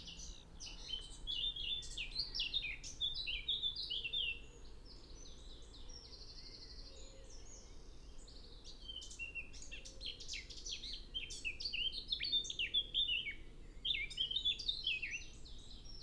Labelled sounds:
Eurasian Blackcap (Sylvia atricapilla)
- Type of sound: song
- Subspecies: atricapilla
- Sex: male
- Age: adult
- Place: Ryedale District (near West Lutton), North Yorkshire, England, United Kingdom
- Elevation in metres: 100
- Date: 2022-05-06 07:34